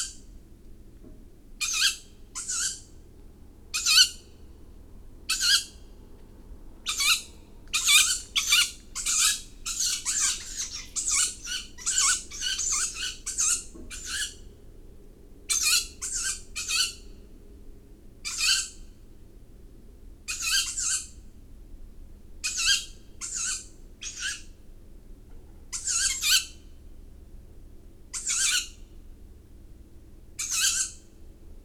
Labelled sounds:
Tawny Owl (Strix aluco)
- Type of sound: call